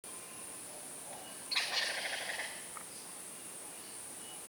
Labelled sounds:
Hartlaub's Turaco (Tauraco hartlaubi)
- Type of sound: alarm call
- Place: Lembus Forest, Elgeyo-Marakwet County, Kenya
- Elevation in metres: 2700
- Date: 2020-03-11 06:30